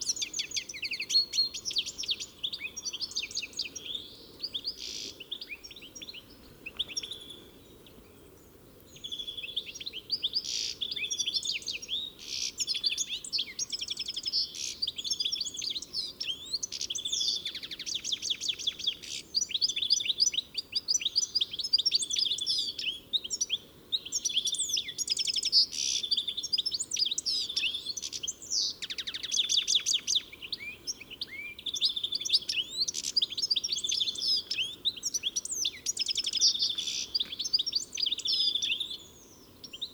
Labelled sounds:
European Goldfinch (Carduelis carduelis)
- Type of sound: song